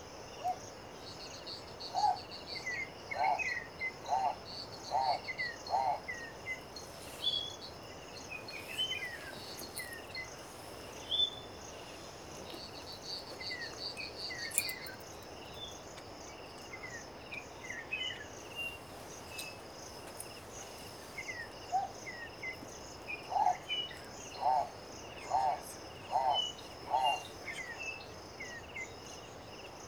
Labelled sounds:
Schalow's Turaco (Tauraco schalowi)
- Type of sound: song
- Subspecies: schalowi
- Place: Victoria Falls, Hwange, Matabeleland North Province, Zimbabwe
- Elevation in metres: 900
- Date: 2022-11-27 06:00